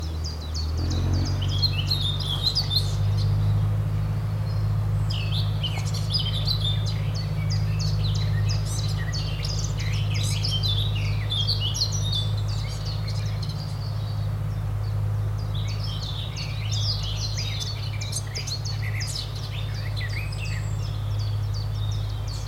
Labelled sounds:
Garden Warbler (Sylvia borin)
- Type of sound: song
- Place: Arrondissement de Dunkerque (near Morbecque), Nord, Hauts-de-France, France
- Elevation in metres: 20
- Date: 2023-04-29 10:24
- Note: Normalized at -3 dB SNR (ISO/ITU) of -35.32 dB